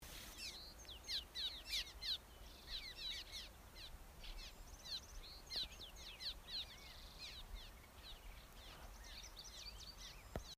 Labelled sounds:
American Cliff Swallow (Petrochelidon pyrrhonota)
- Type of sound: call, flight call
- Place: Rosaschi Ranch, Lyon County, Nevada, United States
- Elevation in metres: 1800
- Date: 2016-06-09 06:30
- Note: A small flock of ~15 birds circling around me about 15' about my head, possibly in response to proximity to nest colony about 50m away under a bridge. Habitat was montane riparian surrounded by sagebrush